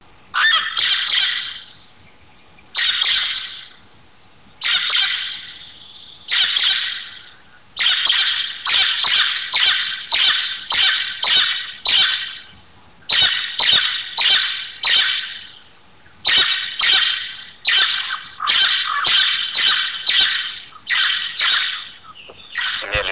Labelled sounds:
Southern Mealy Amazon (Amazona farinosa)
- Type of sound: call
- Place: Las Claritas, Barquilla de Fresa, Venezuela
- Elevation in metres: 200